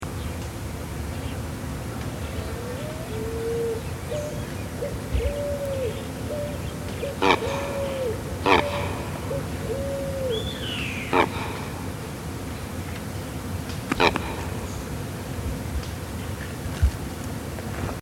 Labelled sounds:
Neotropic Cormorant (Nannopterum brasilianum)
- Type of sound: song
- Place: APA do Papagaio, Brazil
- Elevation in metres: 10
- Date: 2007-09-20 09:34